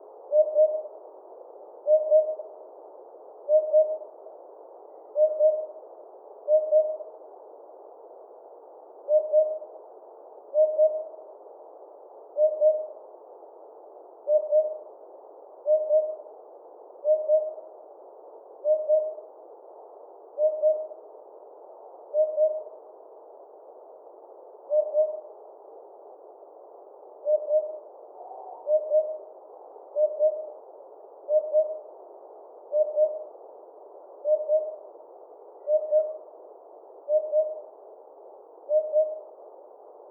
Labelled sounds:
Eurasian Hoopoe (Upupa epops)
- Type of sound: song
- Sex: male
- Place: Letea, Comuna C. A. Rosetti, Județul Tulcea, Romania
- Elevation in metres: 0
- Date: 2014-05-08 15:30